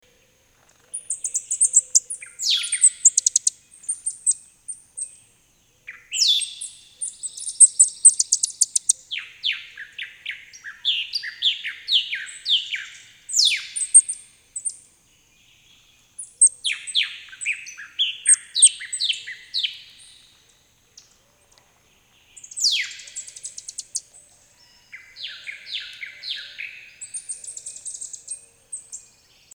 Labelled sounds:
Olive-capped Warbler (Setophaga pityophila)
- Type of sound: call
- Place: The Y, South Abaco, Bahamas
- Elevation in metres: 10
- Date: 2016-05-19 08:40